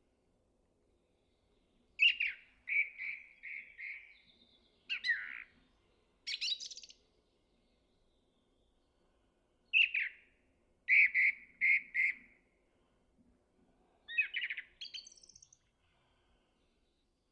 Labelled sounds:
Song Thrush (Turdus philomelos)
- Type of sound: song